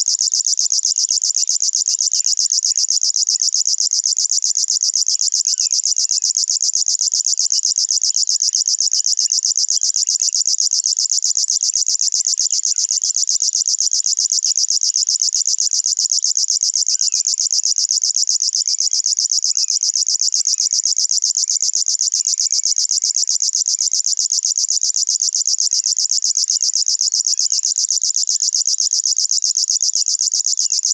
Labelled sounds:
River Warbler (Locustella fluviatilis)
- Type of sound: song